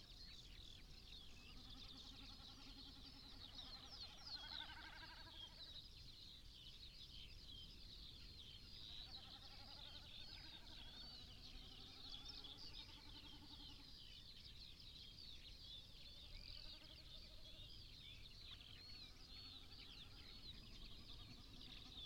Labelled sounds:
Common Snipe (Gallinago gallinago)